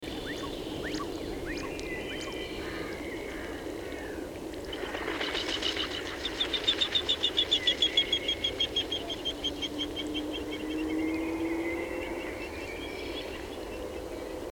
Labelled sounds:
Common Shelduck (Tadorna tadorna)
- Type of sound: call
- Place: Hillion, Côtes-d'Armor, Bretagne, France
- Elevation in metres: 0
- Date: 2016-04-18 20:00
- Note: One bird, uttering 4 faint calls, and then flying off